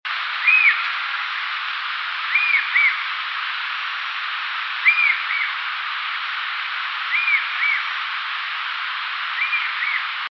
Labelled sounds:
Crested Serpent Eagle (Spilornis cheela)
- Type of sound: flight call, song
- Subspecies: bido
- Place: Java, Cibodas NP, between the waterfall and Botanic Gardens, Indonesia
- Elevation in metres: 1400
- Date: 2012-11-07 08:46